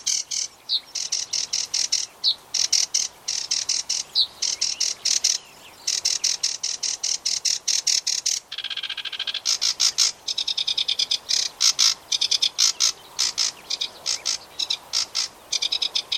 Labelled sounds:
Sedge Warbler (Acrocephalus schoenobaenus)
- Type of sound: song